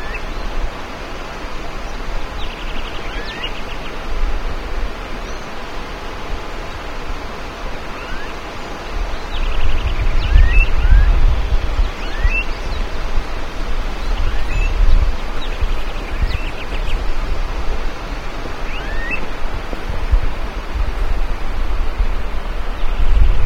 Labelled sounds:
Smooth-billed Ani (Crotophaga ani)
- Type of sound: song